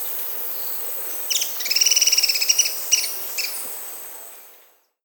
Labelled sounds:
Panamanian Tyrannulet (Phylloscartes flavovirens)
- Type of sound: call
- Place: San Francisco NR, Torti, Panama
- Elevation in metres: 140
- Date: 2019-02-24 08:30
- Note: same ind. as XC459173